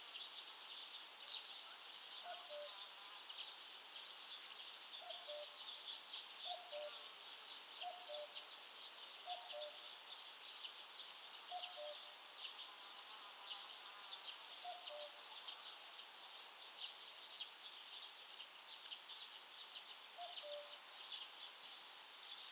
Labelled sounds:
Eurasian Tree Sparrow (Passer montanus)